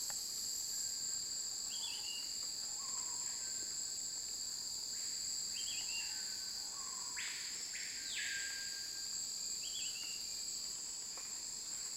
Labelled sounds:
Tiny Tyrant-Manakin (Tyranneutes virescens)
- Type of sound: song
- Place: Saul, St Laurent Du Maroni, French Guiana
- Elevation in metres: 210
- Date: 2012-09-12 09:50
- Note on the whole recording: Distance to mic. 5m. Sentier Roche Bateau. Both natural and after playback song accompanied by bizarre insect-like whirring flight between branches